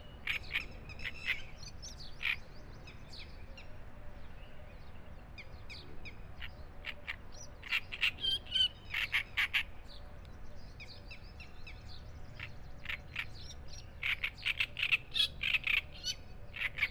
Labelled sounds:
Great Reed Warbler (Acrocephalus arundinaceus)
- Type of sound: song